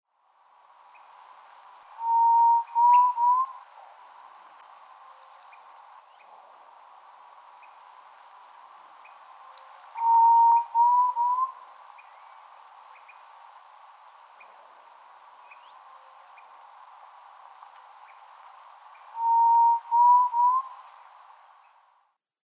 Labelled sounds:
Red-legged Tinamou (Crypturellus erythropus)
- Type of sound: song
- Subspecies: idoneus
- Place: Reserva Los Besotes_Vereda Los Besotes (Cerro Los Besotes), municipio Valledupar, Cesar, Colombia
- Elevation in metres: 300
- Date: 2001-05-26
- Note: Three-syllabic song. This game bird is locally know by the hunters as 'Juan Bobo' by phonetic. 'Juan Bobo' mean 'Silly John' :-)... The hunters make this whistles by self to attract the birds, and work!